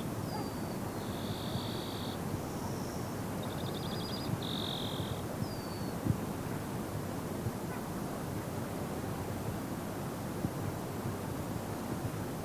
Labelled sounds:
Plain-colored Seedeater (Catamenia inornata)
- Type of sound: song